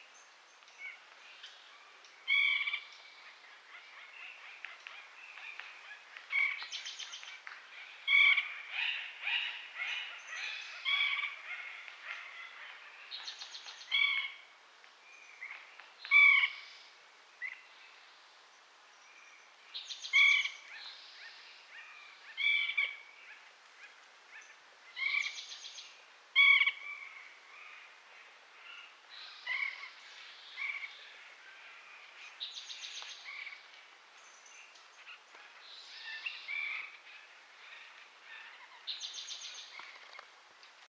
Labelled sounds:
White-breasted Nuthatch (Sitta carolinensis)